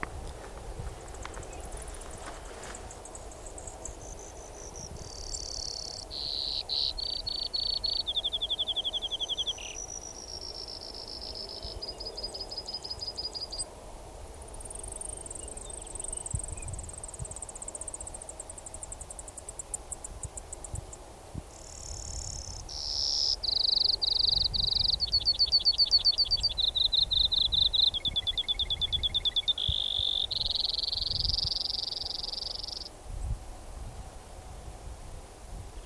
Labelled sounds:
Brewer's Sparrow (Spizella breweri)
- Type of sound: song
- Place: Wyoming (near Boulder), Sublette County, Wyoming, United States
- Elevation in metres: 2200
- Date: 2017-06-03 07:43
- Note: Recording Modified: No Habitat: Wyoming Sagebrush Behavior: Breeding season, nesting habitat. Plumage: Adult Sex: Male and possibly female